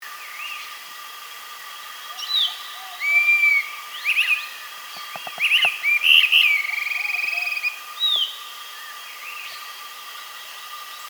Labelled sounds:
Dusky-capped Flycatcher (Myiarchus tuberculifer)
- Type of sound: song
- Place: Cristalino Jungle Lodge, Alta Floresta, Mato Grosso, Brazil
- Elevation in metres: 260
- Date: 2018-09-01 07:30
- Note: About 30ft away in tropical deciduous forest. Calls bookending the Dusky-capped song are a different bird